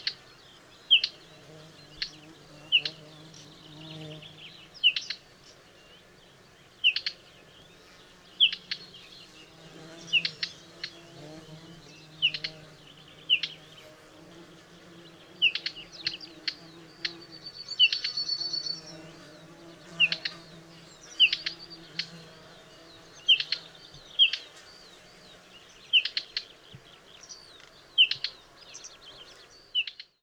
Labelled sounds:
Whinchat (Saxicola rubetra)